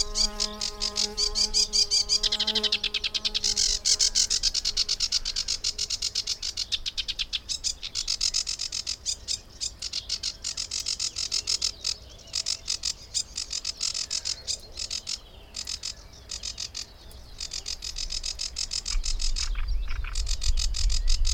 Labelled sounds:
Sedge Warbler (Acrocephalus schoenobaenus)
- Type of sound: song